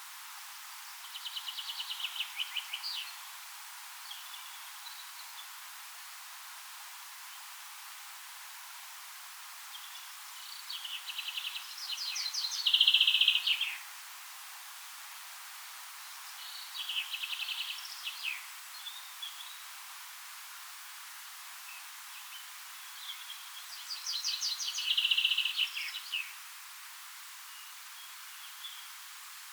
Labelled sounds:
Common Chaffinch (Fringilla coelebs)
- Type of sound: song